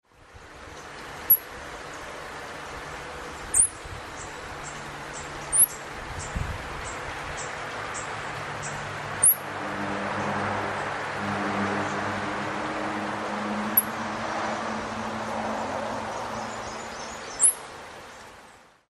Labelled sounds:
Rainbow Starfrontlet (Coeligena iris)
- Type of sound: call
- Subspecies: iris
- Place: Parque Universitario (PUEAR), Universidad Nacional de Loja, Loja, Ecuador
- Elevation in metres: 2300
- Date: 2014-11-01 10:00